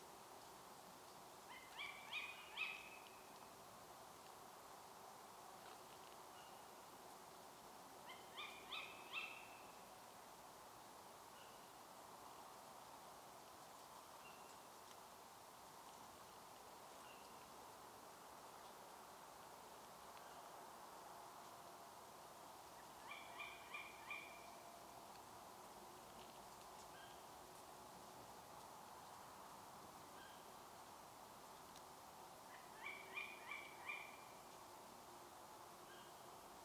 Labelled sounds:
Tawny Owl (Strix aluco)
- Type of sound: call
- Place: Gaaden, Mödling District, Lower Austria, Austria
- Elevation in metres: 360
- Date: 2022-05-05 23:30